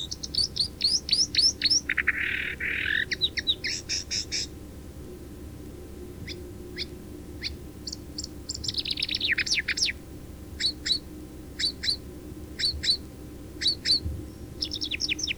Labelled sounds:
Marsh Warbler (Acrocephalus palustris)